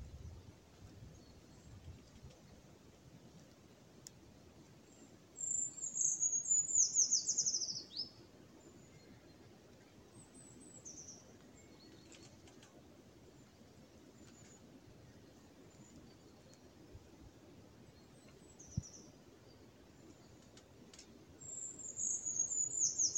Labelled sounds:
Eurasian Treecreeper (Certhia familiaris)
- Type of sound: song